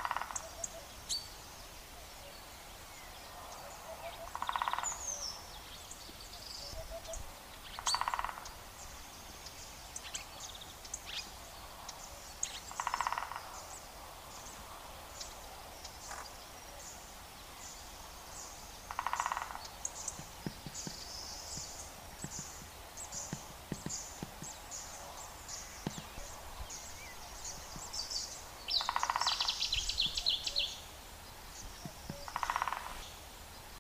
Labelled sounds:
Great Spotted Woodpecker (Dendrocopos major)
- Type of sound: drumming